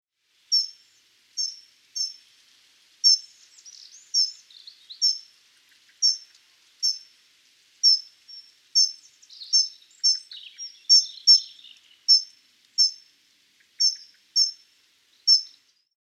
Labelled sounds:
Dunnock (Prunella modularis)
- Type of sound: call
- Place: Amel, Liege, Belgium
- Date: 2009-03-21